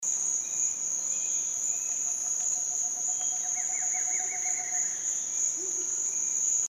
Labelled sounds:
Tawny-bellied Screech Owl (Megascops watsonii)
- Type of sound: song
- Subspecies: watsonii
- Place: Almeirim/Pará, Brazil
- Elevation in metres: 80
- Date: 2011-08-01 06:30